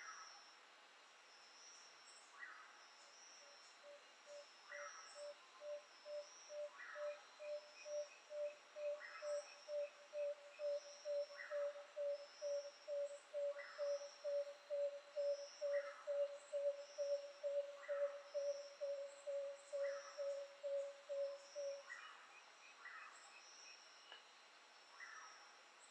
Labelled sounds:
Tawny-bellied Screech Owl (Megascops watsonii)
- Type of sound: song